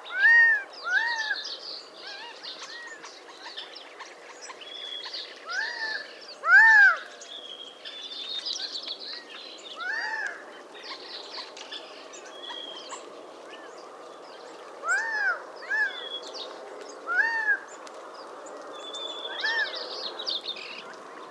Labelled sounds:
Gambel's Quail (Callipepla gambelii)